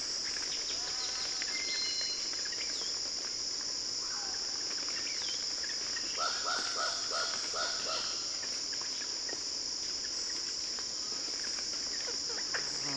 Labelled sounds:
Long-billed Crow (Corvus validus)
- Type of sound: call